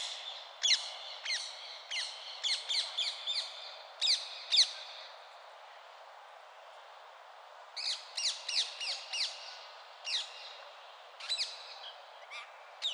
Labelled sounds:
Rose-ringed Parakeet (Psittacula krameri)